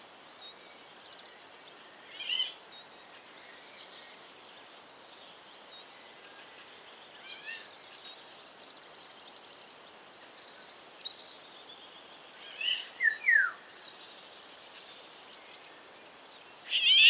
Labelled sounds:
Eurasian Golden Oriole (Oriolus oriolus)